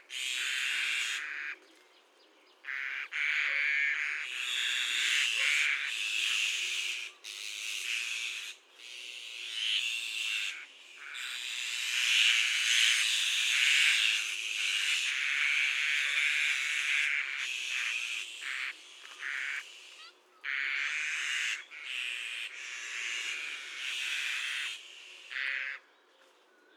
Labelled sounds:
Azure-winged Magpie (Cyanopica cyanus)